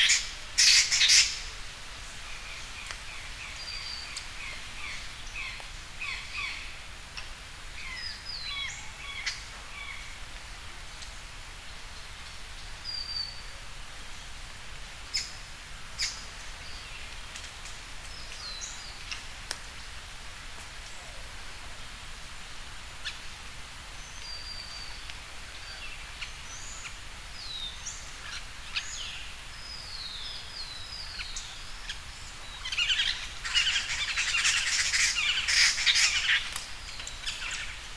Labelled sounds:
Band-backed Wren (Campylorhynchus zonatus)
- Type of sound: song